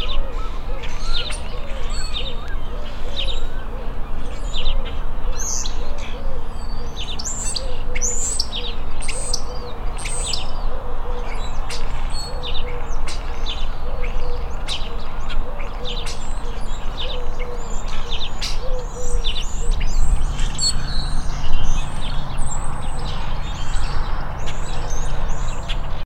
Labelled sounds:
Common Starling (Sturnus vulgaris)